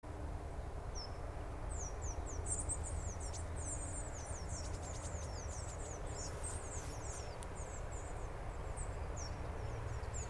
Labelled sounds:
Coal Tit (Periparus ater)
- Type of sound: flight call
- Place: Novocheboksarsk, gorod Novocheboksarsk, Chuvashia, Russian Federation
- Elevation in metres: 60
- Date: 2013-09-15 09:00